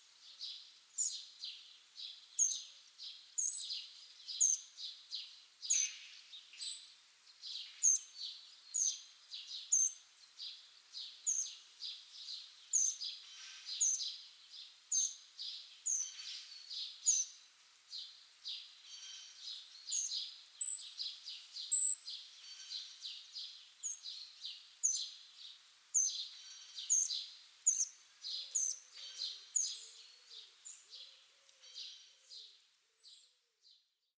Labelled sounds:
Eurasian Wren (Troglodytes troglodytes)
- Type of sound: call